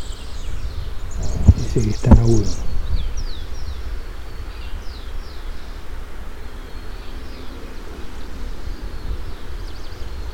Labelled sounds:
Greater Yellow Finch (Sicalis auriventris)
- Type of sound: song